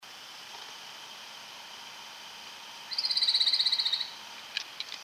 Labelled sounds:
Merida Tapaculo (Scytalopus meridanus)
- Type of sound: alarm call
- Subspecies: fuscicauda
- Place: PN Sierra Nevada (La Mucuy), Merida, Venezuela
- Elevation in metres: 2720
- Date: 2000-02-20 13:15